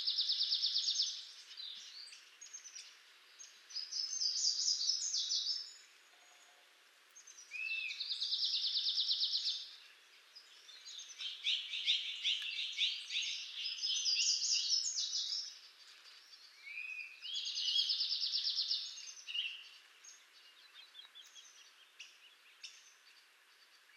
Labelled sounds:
Red-faced Warbler (Cardellina rubrifrons)
- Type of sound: song